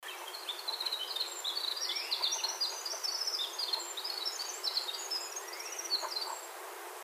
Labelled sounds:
Winter Wren (Troglodytes hiemalis)
- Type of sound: song
- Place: Elsen's Hill, DuPage County, Illinois, United States
- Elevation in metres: 240
- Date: 2016-04-10 19:17